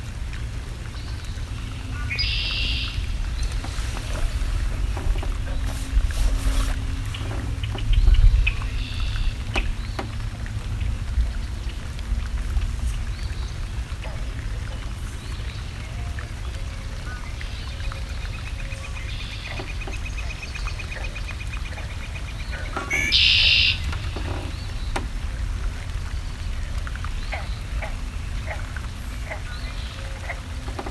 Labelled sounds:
Red-winged Blackbird (Agelaius phoeniceus)
- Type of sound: song